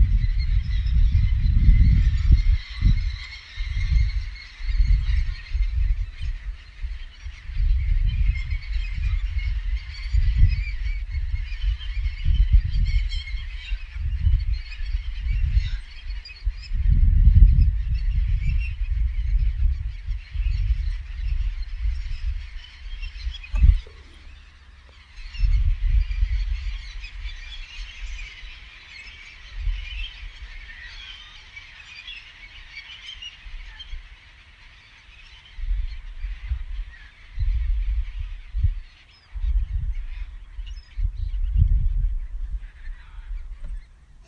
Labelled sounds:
Bar-tailed Godwit (Limosa lapponica)
- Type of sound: flight call
- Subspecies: baueri
- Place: Robert Findlay Wildlife Reserve (near Miranda), Hauraki District, Waikato, New Zealand
- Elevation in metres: 0
- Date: 2020-02-14 10:35
- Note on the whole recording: Large flock as they took flight